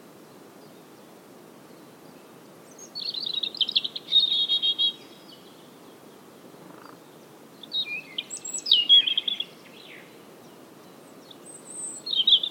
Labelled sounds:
European Robin (Erithacus rubecula)
- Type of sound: song